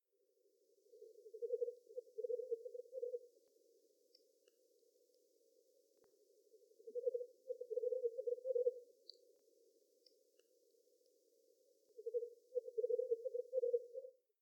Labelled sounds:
Black Grouse (Lyrurus tetrix)
- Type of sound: song
- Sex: male
- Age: adult
- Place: Tatry, Poland
- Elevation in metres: 1700
- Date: 2021-05-15 04:30